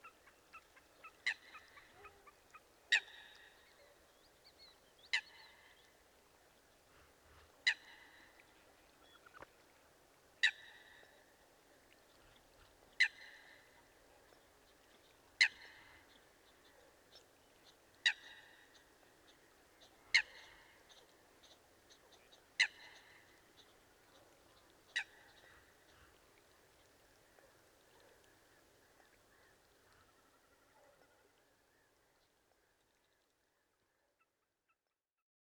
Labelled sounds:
Eurasian Coot (Fulica atra)
- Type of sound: call